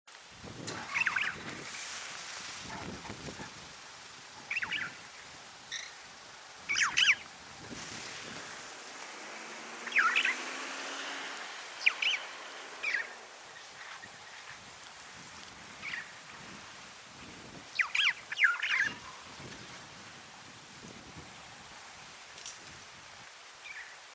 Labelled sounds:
Red-billed Chough (Pyrrhocorax pyrrhocorax)
- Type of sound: call
- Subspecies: centralis
- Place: Ili-Alatau national park, Almaty province, Kazakhstan
- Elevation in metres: 2400
- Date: 2009-05-20 11:00
- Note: calls of a pair on roof top